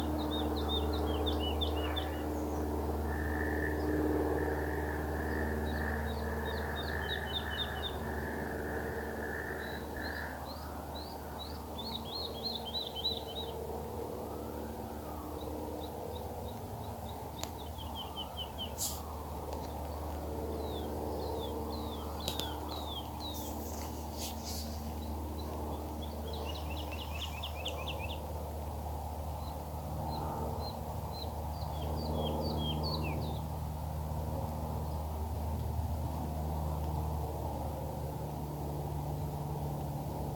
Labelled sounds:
Woodlark (Lullula arborea)
- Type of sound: song
- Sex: male
- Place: Arrondissement Antwerpen (near Kapellen), Antwerp, Flanders, Belgium
- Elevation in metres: 20
- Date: 2019-06-21